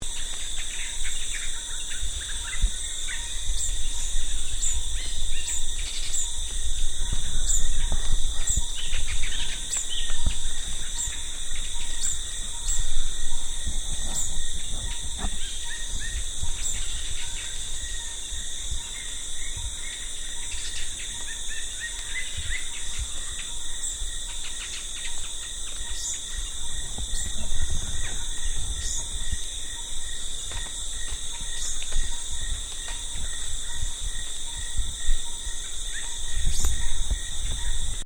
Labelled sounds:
Fraser's Sunbird (Deleornis fraseri)
- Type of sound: call
- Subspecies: cameroonensis
- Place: Chimpanzee Camp, Korup National Park, Cameroon
- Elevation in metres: 160
- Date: 2015-03-14 8:23
- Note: Calling in mixed species flock. Family group foraging in the subcanopy of primary rainforest above Chimpanzee Camp